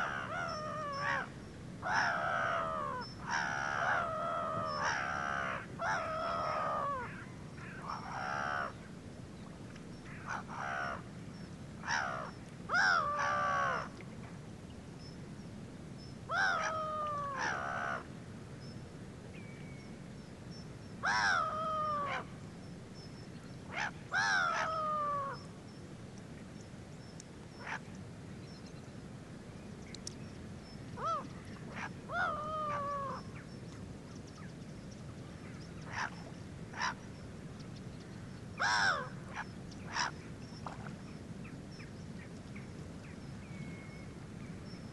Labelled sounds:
Black-headed Gull (Chroicocephalus ridibundus)
- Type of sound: flight call